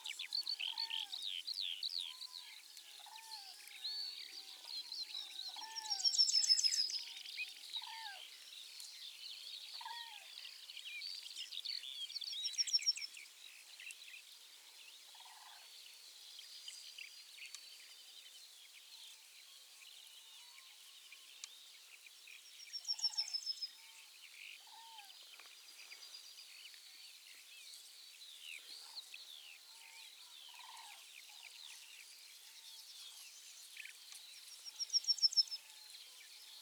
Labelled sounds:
Yellowhammer (Emberiza citrinella)
- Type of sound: song